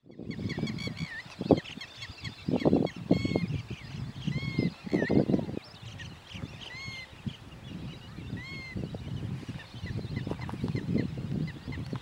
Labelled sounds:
Red-wattled Lapwing (Vanellus indicus)
- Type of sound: alarm call
- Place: Maniram, Birbhum, West Bengal, India
- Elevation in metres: 80
- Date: 2017-02-07 9:39